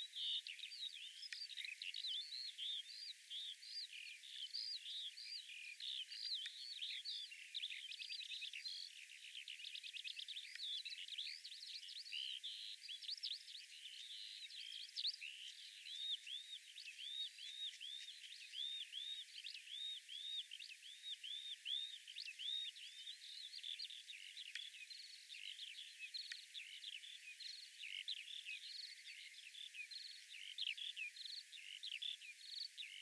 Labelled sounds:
Eurasian Skylark (Alauda arvensis)